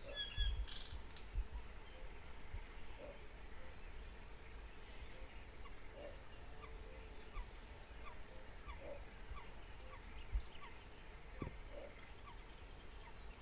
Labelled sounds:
Little Bittern (Ixobrychus minutus)
- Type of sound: song